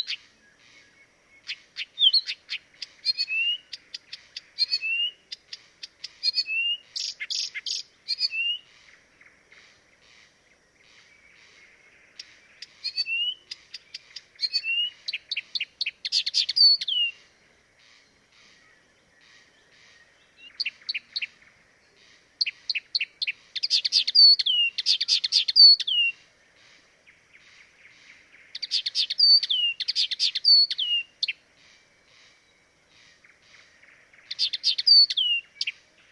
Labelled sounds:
Blyth's Reed Warbler (Acrocephalus dumetorum)
- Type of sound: song